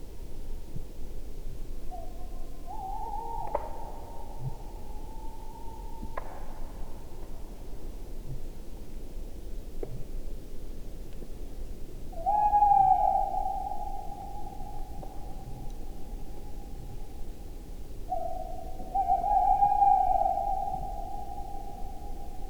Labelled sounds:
Tawny Owl (Strix aluco)
- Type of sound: song